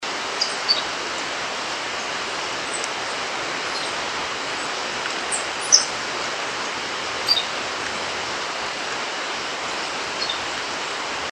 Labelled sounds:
Summer Tanager (Piranga rubra)
- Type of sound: call
- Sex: female
- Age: adult
- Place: El Eden del Combeima, Ibagué, Tolima, Colombia
- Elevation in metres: 1600
- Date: 2022-11-19 14:16